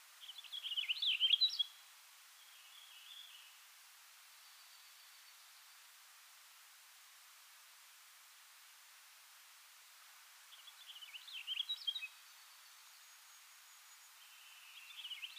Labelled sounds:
Cassin's Finch (Haemorhous cassinii)